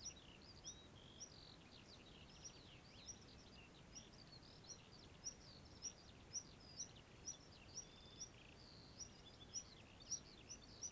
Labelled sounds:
Bluethroat (Luscinia svecica)
- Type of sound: song